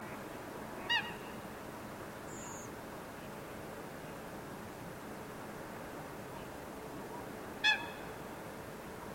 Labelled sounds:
Eurasian Coot (Fulica atra)
- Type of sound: call, flight call, nocturnal flight call
- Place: Driel, Overbetuwe, Gelderland, Netherlands
- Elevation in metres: 10
- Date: 2018-10-08 00:30